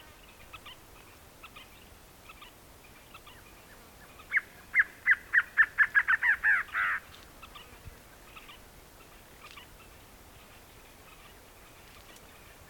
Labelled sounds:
Silvery-cheeked Antshrike (Sakesphorus cristatus)
- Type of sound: song
- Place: Canudos, Bahia, Brazil
- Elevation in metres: 500
- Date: 2017-10-31 17:00